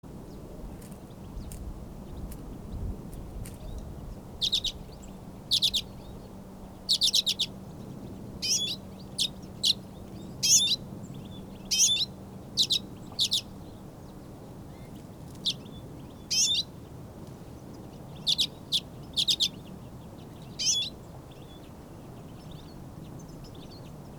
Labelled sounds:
Common Redpoll (Acanthis flammea)
- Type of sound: call
- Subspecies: flammea
- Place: Cheboksary, gorod Cheboksary, Республика Чувашская - Чувашия, Russian Federation
- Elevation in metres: 190
- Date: 2018-01-19 09:30